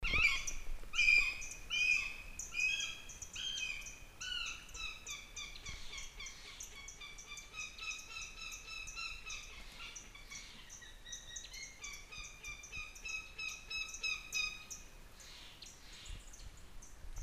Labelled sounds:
Northern Goshawk (Accipiter gentilis)
- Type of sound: call
- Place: Upper Ramsey Canyon, Cochise County, Arizona, United States
- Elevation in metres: 2000
- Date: 2017-08-21 12:00
- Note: Two young NOGOs were calling and cruising around the upper reaches of Ramsey Canyon. One made a pass at a STJA but missed